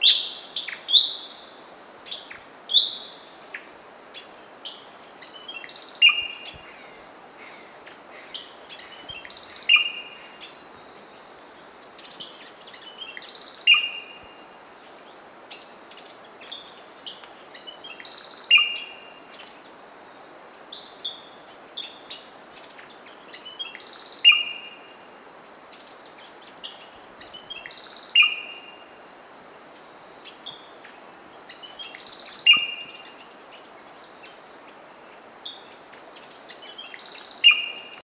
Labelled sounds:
Hair-crested Drongo (Dicrurus hottentottus)
- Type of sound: song